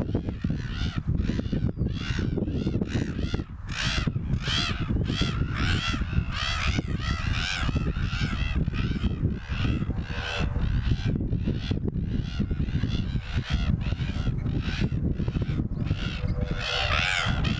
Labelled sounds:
Grey-headed Gull (Chroicocephalus cirrocephalus)
- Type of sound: call